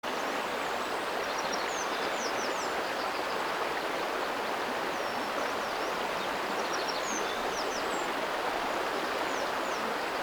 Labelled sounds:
Little Bunting (Emberiza pusilla)
- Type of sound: song
- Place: Momskiy Natsional'nyy Ulus, Sakha Republic, Russian Federation
- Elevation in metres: 500
- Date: 2021-06-14 08:30